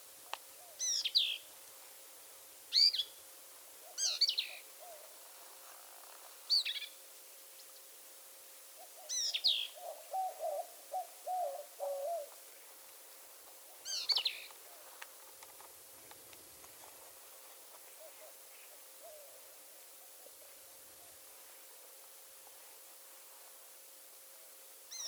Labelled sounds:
Dwarf Vireo (Vireo nelsoni)
- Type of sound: song